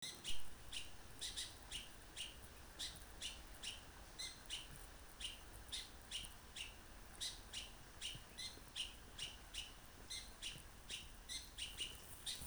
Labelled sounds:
Greyish-crowned Leafbird (Chloropsis lazulina)
- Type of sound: call
- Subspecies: melliana
- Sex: male
- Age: adult
- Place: Fuzhou National Forest Park (near Fuzhou), Fujian, China
- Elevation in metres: 90
- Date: 2023-01-20 08:33